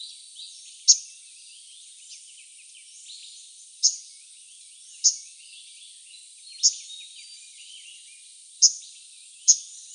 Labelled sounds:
Yellow-vented Flowerpecker (Dicaeum chrysorrheum)
- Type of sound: call
- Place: Kaeng Krachan National Park, Panoenthung Campsite, Km 30-32, Phetchaburi, Thailand
- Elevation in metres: 950
- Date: 2015-02-02 10:30